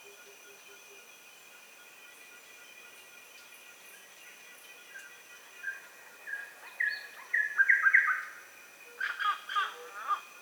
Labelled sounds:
Yellow-casqued Hornbill (Ceratogymna elata)